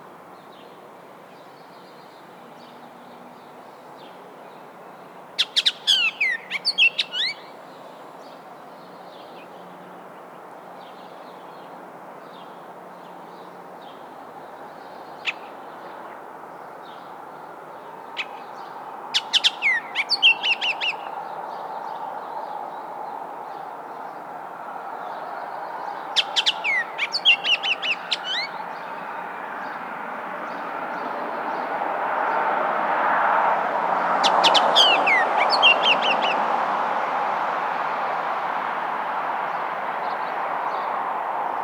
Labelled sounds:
Bullock's Oriole (Icterus bullockii)